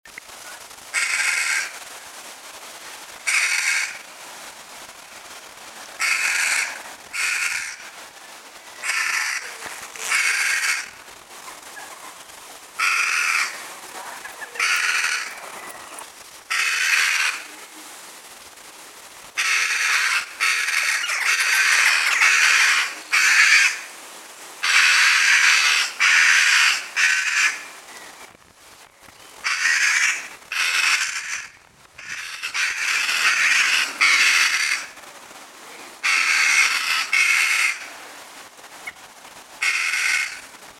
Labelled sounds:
Western Jackdaw (Coloeus monedula)
- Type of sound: alarm call
- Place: Castricum, Castricum, Noord-Holland, Netherlands
- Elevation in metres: 0
- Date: 2013-06-09 17:40
- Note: Total panic of a pair of jackdaws, soon joined by other jackdaws. No source of panic was seen